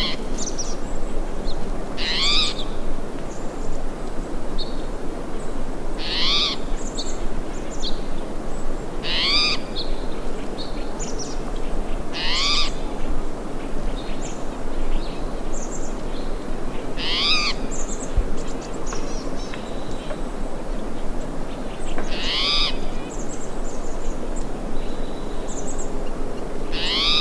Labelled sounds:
Spotted Towhee (Pipilo maculatus)
- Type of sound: call